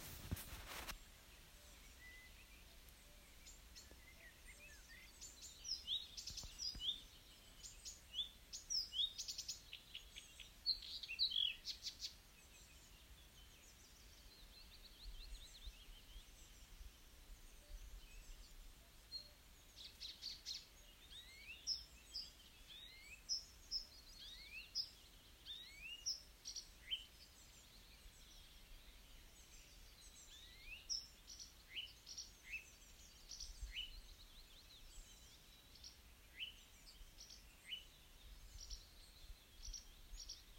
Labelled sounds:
Blyth's Reed Warbler (Acrocephalus dumetorum)
- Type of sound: song
- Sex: male
- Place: Linderås, Tranås, Sweden
- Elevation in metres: 165
- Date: 2020-06-13 07:00